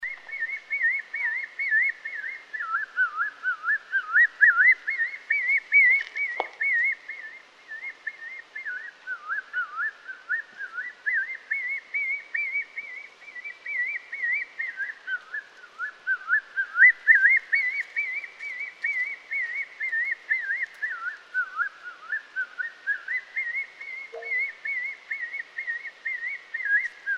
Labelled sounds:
Crowned Eagle (Stephanoaetus coronatus)
- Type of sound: song
- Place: Escarpment road, Northern Province, Zambia
- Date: 2016-09-15 09:00